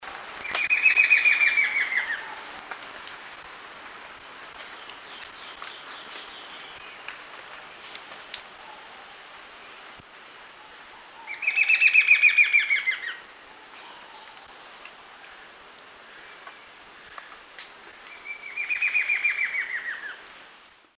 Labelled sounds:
Amazonian Barred Woodcreeper (Dendrocolaptes certhia)
- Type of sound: Song
- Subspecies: certhia
- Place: São Gabriel da Cachoeira, Amazonas, Brazil
- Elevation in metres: 70
- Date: 1998-12-20 11:10